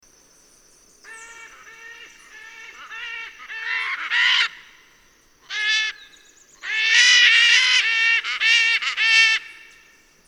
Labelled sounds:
Military Macaw (Ara militaris)
- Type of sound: call
- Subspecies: militaris
- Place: Wildsumaco, 5km NW Guagua Sumaco, Napo, Ecuador
- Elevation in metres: 1450
- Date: 2011-01-26 14:00
- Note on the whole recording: calls from a flying over pair of birds